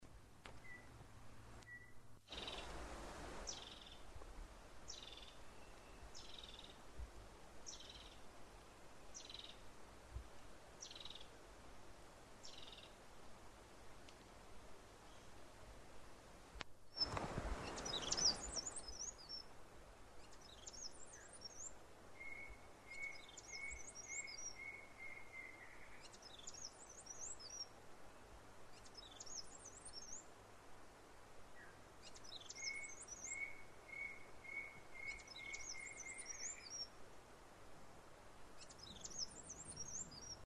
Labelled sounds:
Mountain Wren (Troglodytes solstitialis)
- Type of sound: call, song
- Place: Reserva Tapichalaca, Valladolid, Zamora-Chinchipe, Ecuador
- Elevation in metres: 2450
- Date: 2005-12-18 12:00